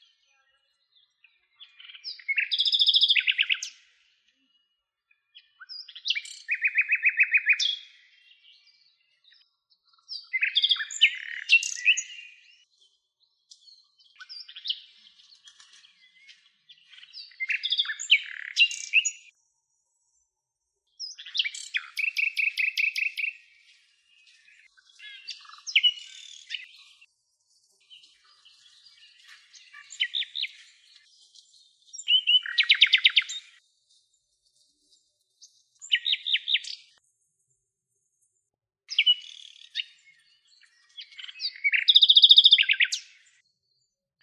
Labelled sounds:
Common Nightingale (Luscinia megarhynchos)
- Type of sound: song